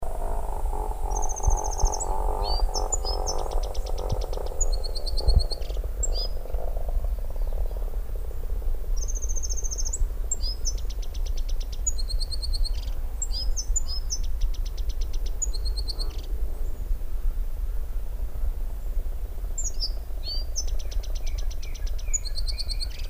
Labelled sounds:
Oriole Finch (Linurgus olivaceus)
- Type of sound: song
- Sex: male
- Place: Ngo-Ketunjia, Northwest, Cameroon
- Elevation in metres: 2320
- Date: 2012-11-20 17:00
- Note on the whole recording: Song from top of tree (ca 20. m), forest